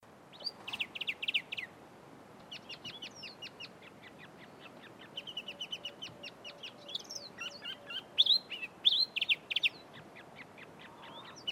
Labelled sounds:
Chestnut-vented Warbler (Curruca subcoerulea)
- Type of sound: song
- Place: Grahamstown, Western District, Eastern Cape, South Africa
- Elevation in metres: 550
- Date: 2018-08-04 12:30
- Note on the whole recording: Bird seen foraging inside a bush in late winter on a warm day. It appears to be mimicking a Chinspot Batis call thoughout the sound clip